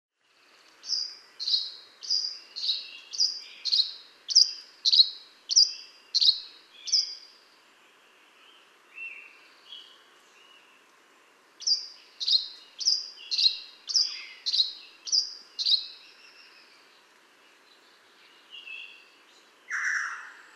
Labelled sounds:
Patagonian Sierra Finch (Phrygilus patagonicus)
- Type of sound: song
- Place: PN Puyehue-Aguas Calientes, X Región, Chile
- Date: 2018-12-04 08:00